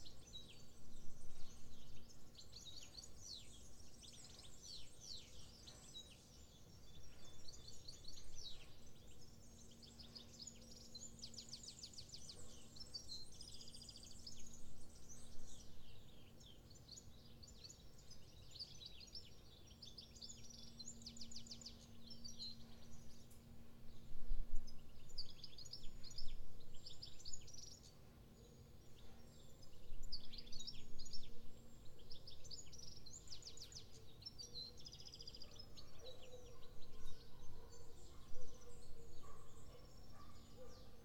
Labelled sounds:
European Goldfinch (Carduelis carduelis)
- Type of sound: song
- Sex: male
- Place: Ribera Alta (near Guadassuar), Valencia, Comunidad Valenciana, Spain
- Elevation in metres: 0
- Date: 2022-05-25 16:30